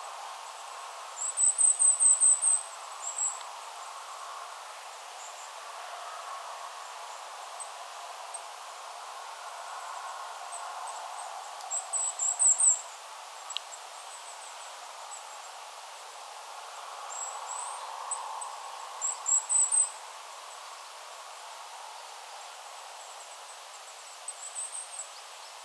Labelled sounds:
Goldcrest (Regulus regulus)